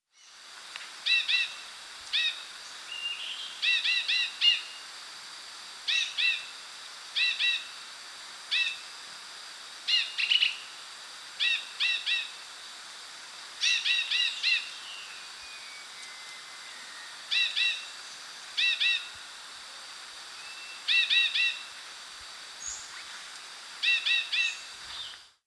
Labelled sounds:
Orange-bellied Euphonia (Euphonia xanthogaster)
- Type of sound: call
- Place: Abra Patricia road, San Martín, Peru
- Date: 2007-12-30 15:15
- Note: ID certainty 90%. (Archiv. tape 523 side A track 218 seq. A)